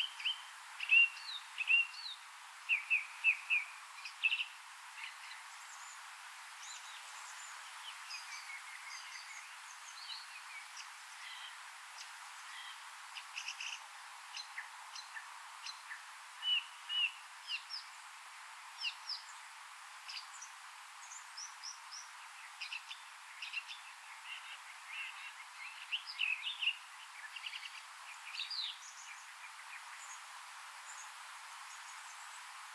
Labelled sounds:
Song Thrush (Turdus philomelos)
- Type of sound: song